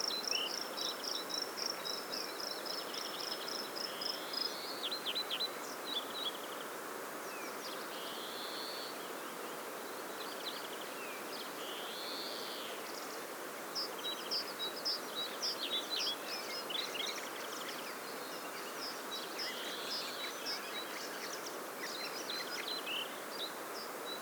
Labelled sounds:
Bluethroat (Luscinia svecica)
- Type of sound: song